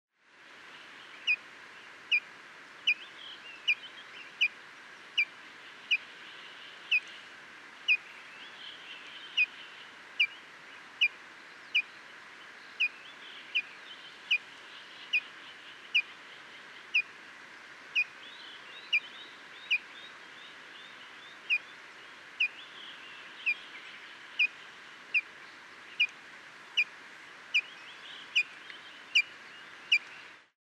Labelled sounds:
Copper Sunbird (Cinnyris cupreus)
- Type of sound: call
- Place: Mutanda Nature Lodge, North-Western province, Zambia
- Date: 2019-09-16 06:00